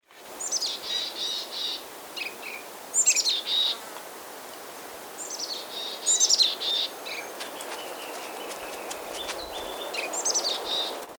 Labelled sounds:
Mountain Chickadee (Poecile gambeli)
- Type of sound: song
- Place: Hermit Park, Larimer Cty, Colorado, United States
- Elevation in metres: 2500
- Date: 2018-06-27 10:15